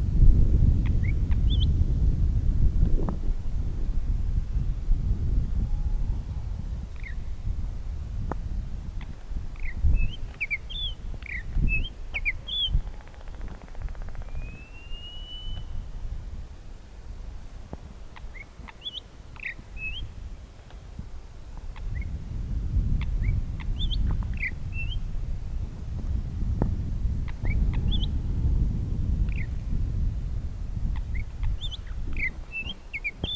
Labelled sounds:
Ant-eating Chat (Myrmecocichla formicivora)
- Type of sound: call